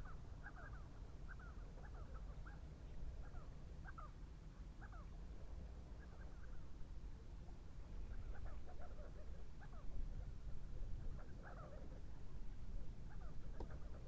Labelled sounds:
Spotted Sandgrouse (Pterocles senegallus)
- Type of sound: call